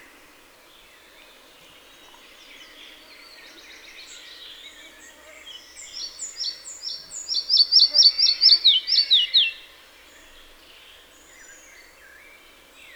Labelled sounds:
Red-breasted Flycatcher (Ficedula parva)